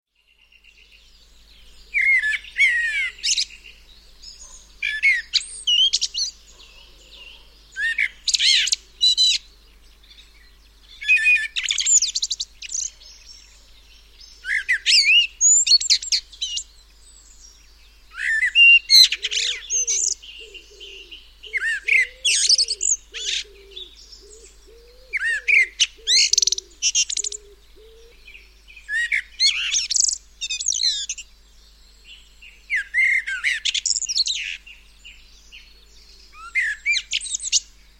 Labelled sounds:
Common Blackbird (Turdus merula)
- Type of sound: Song
- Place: Gralingen, Pütscheid, Luxembourg
- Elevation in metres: 480
- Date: 1997-03-31 07:10